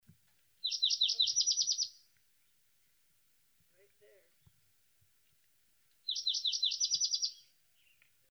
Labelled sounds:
Yellow-eyed Junco (Junco phaeonotus)
- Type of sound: song
- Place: Madera Canyon, Santa Cruz Co., Arizona, United States
- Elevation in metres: 1500
- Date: 2013-05-10 09:00